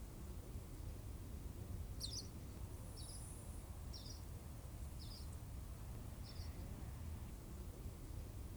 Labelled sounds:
Hume's Leaf Warbler (Phylloscopus humei)
- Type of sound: call
- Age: juvenile
- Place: Great Britain (near Easington), East Riding of Yorkshire, England, United Kingdom
- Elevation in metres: 0
- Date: 2019-11-10 12:00
- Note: Phone Amplified and noise reduction using audacity